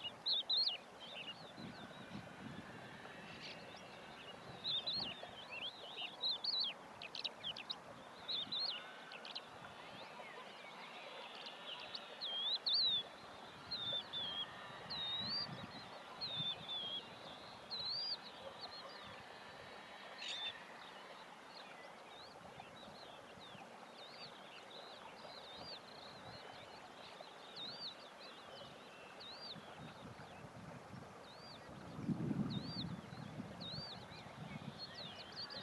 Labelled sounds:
Crested Lark (Galerida cristata)